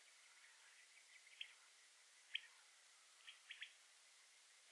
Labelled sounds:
Common Quail (Coturnix coturnix)
- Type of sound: nocturnal flight call
- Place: Lawki Swamp, Biebrza NP, Gm. Trzcianne, moniecki, podlaskie, Poland
- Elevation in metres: 100
- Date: 2020-05-20 00:20
- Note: SM4